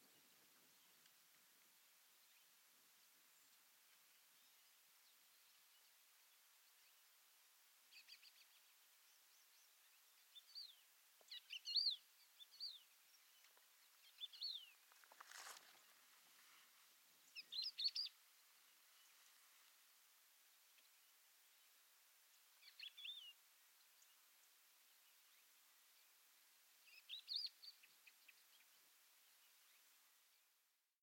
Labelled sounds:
Thekla's Lark (Galerida theklae)